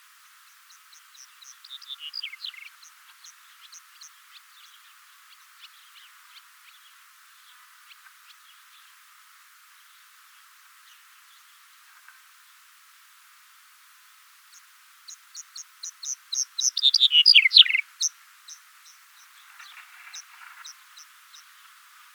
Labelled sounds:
Black-headed Bunting (Emberiza melanocephala)
- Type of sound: song
- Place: Ovacık, Kemer, Antalya Province, Turkey
- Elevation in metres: 1000
- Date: 2014-06-23 07:11
- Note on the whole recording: singing male, the bird first sang a strophe some distance away, then sang a second strophe in song flight right past the microphone (therefore this strophe comparatively loud), then sang more strophes further away